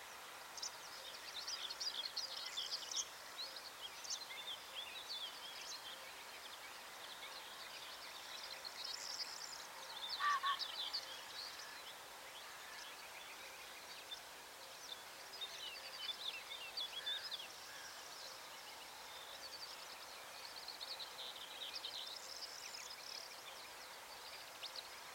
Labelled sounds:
Common Quail (Coturnix coturnix)
- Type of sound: song